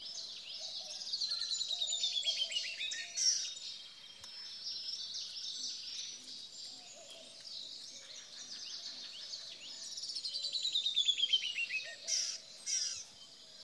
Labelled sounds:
Canyon Wren (Catherpes mexicanus)
- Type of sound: song
- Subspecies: conspersus
- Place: Bill Williams River NWR, Arizona, United States
- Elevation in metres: 140
- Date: 2013-04-24 10:45